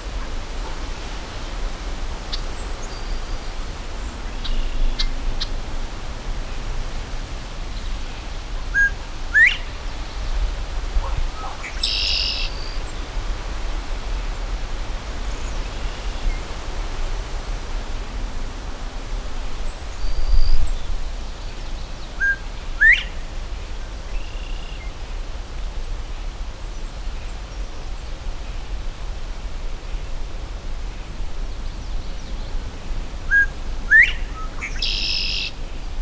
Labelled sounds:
Northern Bobwhite (Colinus virginianus)
- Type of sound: song